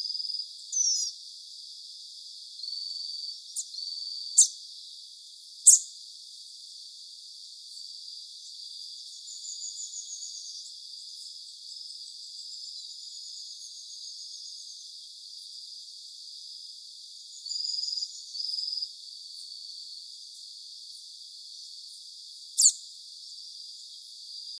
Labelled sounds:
Bay-headed Tanager (Tangara gyrola)
- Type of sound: call